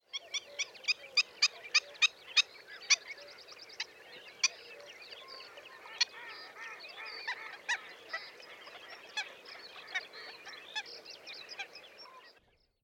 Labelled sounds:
Black-winged Stilt (Himantopus himantopus)
- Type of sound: call
- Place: Arrondissement des Sables-d'Olonne (near La Barre-de-Monts), Vendée, Pays de la Loire, Lim02, Le Marais Neuf, France
- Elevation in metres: 0
- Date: 2021-04-18 20:44